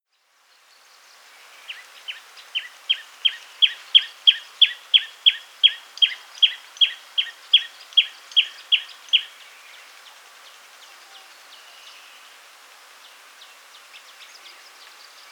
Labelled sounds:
Common Tailorbird (Orthotomus sutorius)
- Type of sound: song
- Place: Pha Chong Sai, Muang Yai, Wiang Kaen District, Chiang Rai, Thailand
- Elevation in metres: 650
- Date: 2023-03-12 11:58